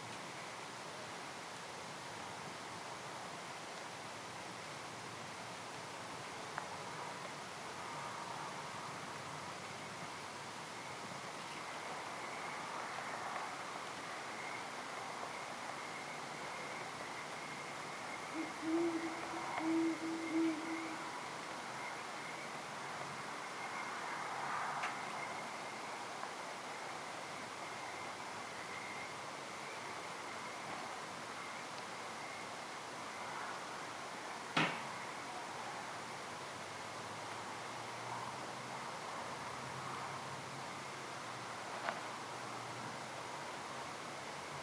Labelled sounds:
Great Horned Owl (Bubo virginianus)
- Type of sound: call